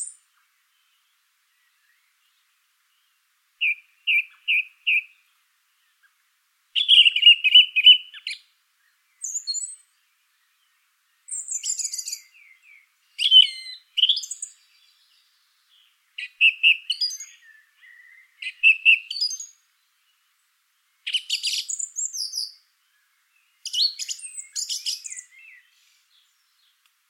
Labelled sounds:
Song Thrush (Turdus philomelos)
- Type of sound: song